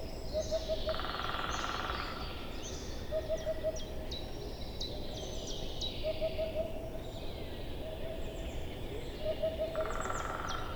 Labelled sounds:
Eurasian Hoopoe (Upupa epops)